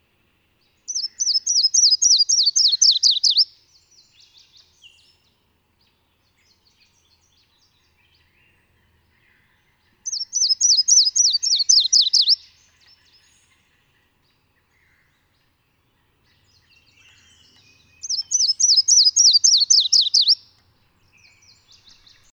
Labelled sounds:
Yellow-throated Warbler (Setophaga dominica)